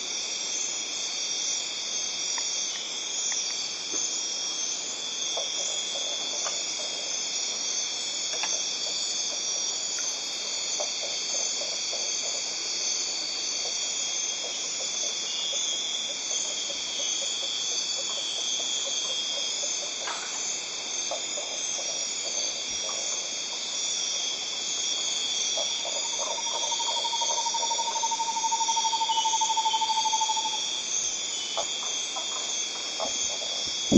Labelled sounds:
Foothill Screech Owl (Megascops roraimae)
- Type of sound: song